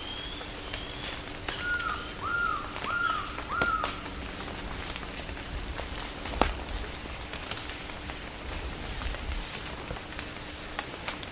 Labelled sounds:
Black-tailed Trogon (Trogon melanurus)